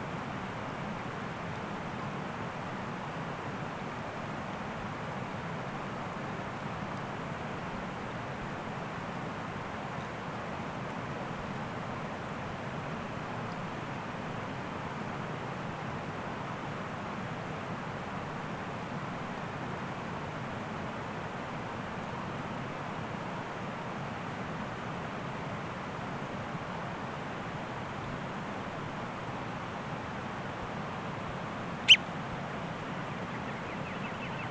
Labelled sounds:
Diademed Sandpiper-Plover (Phegornis mitchellii)
- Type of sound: call